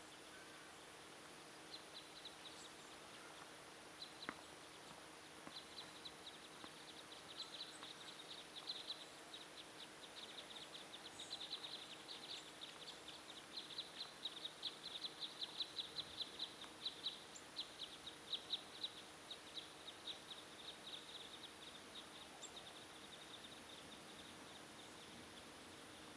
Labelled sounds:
Red Crossbill (Loxia curvirostra)